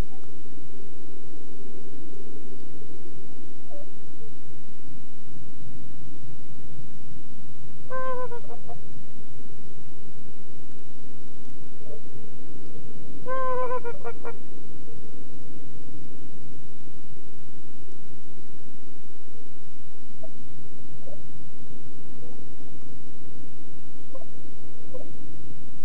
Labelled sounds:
Whooper Swan (Cygnus cygnus)
- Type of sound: call